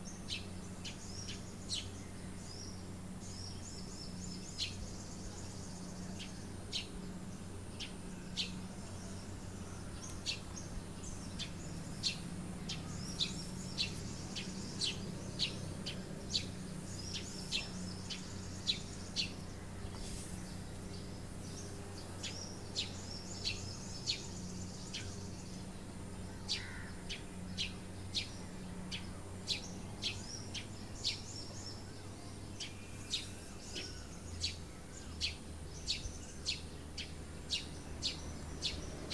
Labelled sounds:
Eurasian Tree Sparrow (Passer montanus)